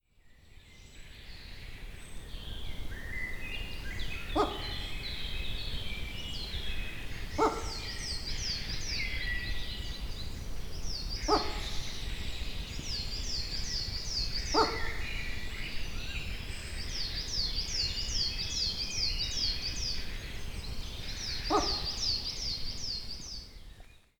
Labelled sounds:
Ural Owl (Strix uralensis)
- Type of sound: alarm call
- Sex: female
- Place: Bavarian Forest National Park (near Sankt Oswald-Riedlhütte), Niederbayern, Bayern, Germany
- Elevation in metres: 950
- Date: 2015-05-16 08:00